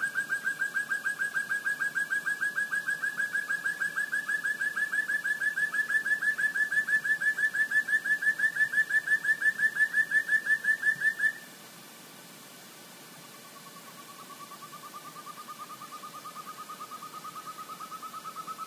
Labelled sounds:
Barred Antthrush (Chamaeza mollissima)
- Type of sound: song